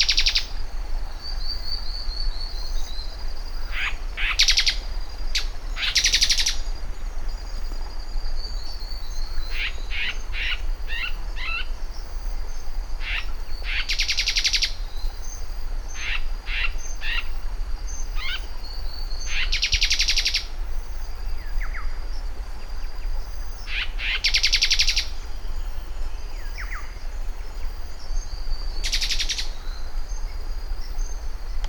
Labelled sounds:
White-bibbed Antbird (Myrmoderus loricatus)